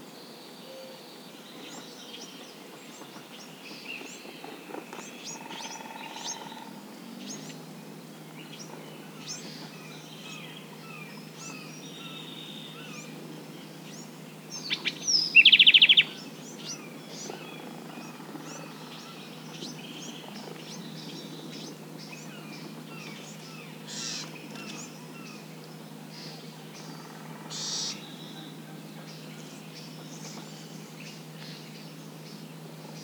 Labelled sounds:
Bewick's Wren (Thryomanes bewickii)